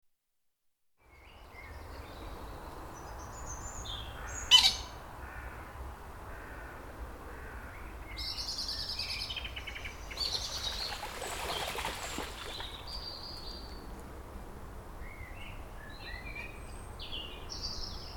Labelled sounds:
Common Moorhen (Gallinula chloropus)
- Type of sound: call, calls of 2 birds
- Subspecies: chloropus
- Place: Old Woking, Surrey, England, United Kingdom
- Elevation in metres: 20